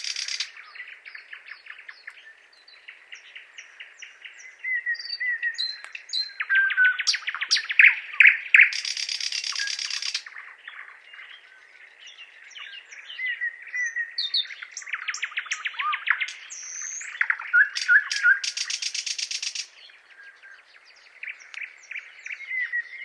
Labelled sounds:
Thrush Nightingale (Luscinia luscinia)
- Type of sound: song